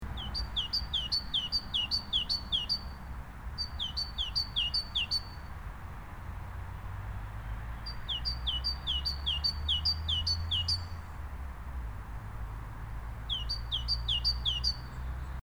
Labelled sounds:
Great Tit (Parus major)
- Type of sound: song
- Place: Great Britain, Rutland, England, United Kingdom
- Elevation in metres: 110
- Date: 2020-01-21 15:30
- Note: Song from bird in hedgerow by canal